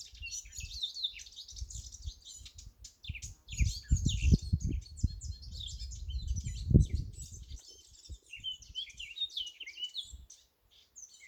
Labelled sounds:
Eurasian Blackcap (Sylvia atricapilla)
- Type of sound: song